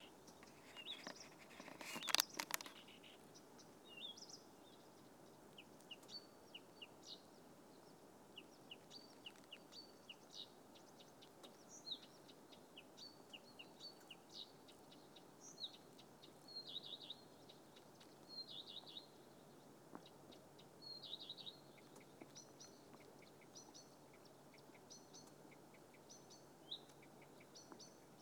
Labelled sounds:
Blyth's Reed Warbler (Acrocephalus dumetorum)
- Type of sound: song
- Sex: male
- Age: adult
- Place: Skjerven gård, Maridalen, Oslo, Norway
- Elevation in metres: 150
- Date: 2020-06-24 00:11